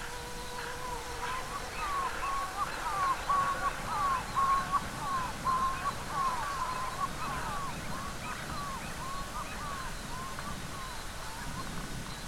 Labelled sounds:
Giant Snipe (Gallinago undulata)
- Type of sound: ID certainty 100%. (Archiv. tape 381 side A track 17 seq. B)